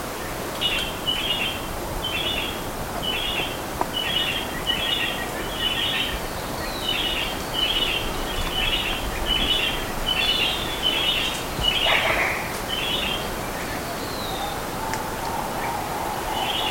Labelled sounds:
Dapple-throat (Arcanator orostruthus)
- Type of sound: song
- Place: Suni camp, Chita Forest, southern Udzungwa Scarp, Tanzania
- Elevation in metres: 1635
- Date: 2019-07-16 09:10
- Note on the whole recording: Walk towards a flycamp. Volume increase